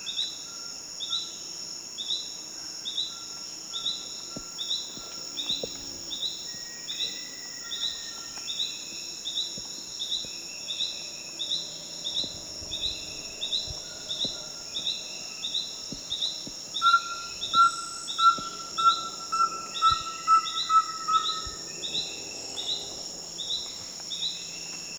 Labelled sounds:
Rusty-belted Tapaculo (Liosceles thoracicus)
- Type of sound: song